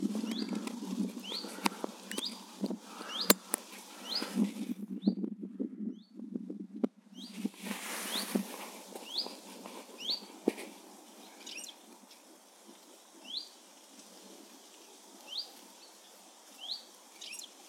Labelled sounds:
Common Chiffchaff (Phylloscopus collybita)
- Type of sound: call
- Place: Bobingen / Schwettinger -in Bayern, Germany
- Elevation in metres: 516
- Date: 2021-09-19